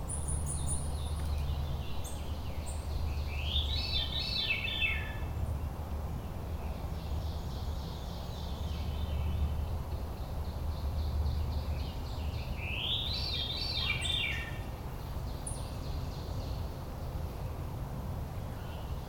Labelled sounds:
Veery (Catharus fuscescens)